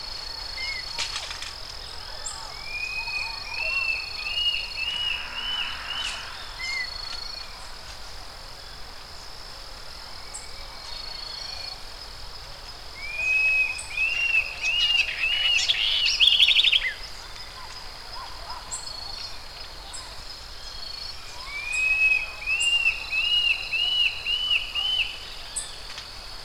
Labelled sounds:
Tufted Antshrike (Mackenziaena severa)
- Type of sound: call, song
- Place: Ubatuba - Pica Pau area, Sao Paulo, Brazil
- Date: 2004-08-13 16:45
- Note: ID certainty 100%. (Archiv. tape 336 side A track 16 seq. A)